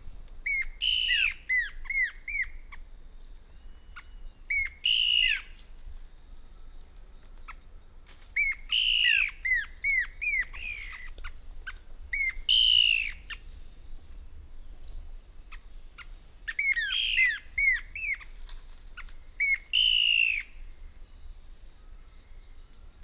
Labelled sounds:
Riparian Antbird (Cercomacroides fuscicauda)